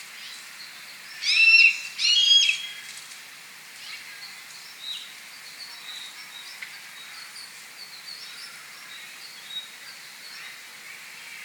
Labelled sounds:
Red-tailed Hawk (Buteo jamaicensis)
- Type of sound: begging call